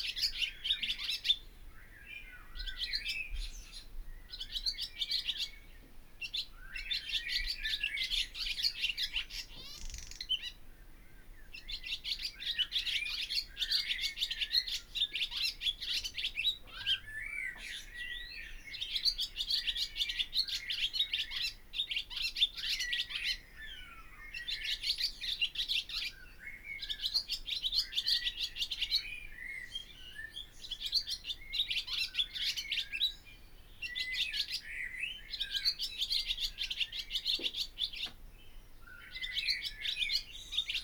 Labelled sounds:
Barn Swallow (Hirundo rustica)
- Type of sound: song